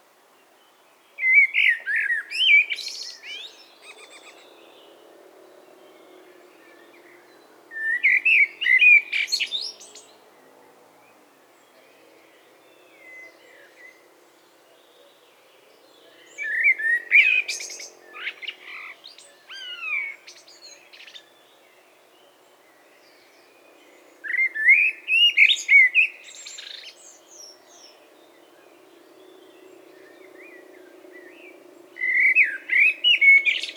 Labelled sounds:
Common Blackbird (Turdus merula)
- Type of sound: song